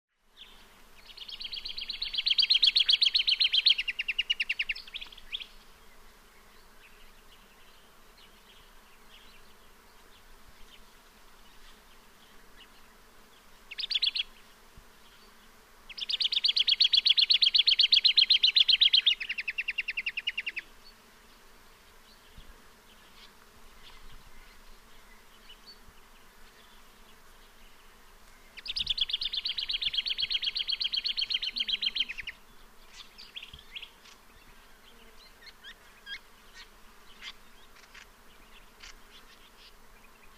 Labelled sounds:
White-winged Triller (Lalage tricolor)
- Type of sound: song
- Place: Old Calder Highway, Hattah, Victoria, Australia
- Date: 2023-10-19 08:00